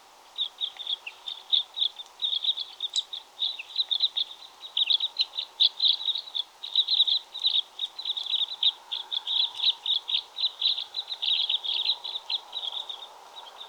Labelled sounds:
Red Crossbill (Loxia curvirostra)
- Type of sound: flight call
- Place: Norra Långsbo, Delsbo, Hälsingland, Sweden
- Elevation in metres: 50
- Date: 2019-12-23 08:42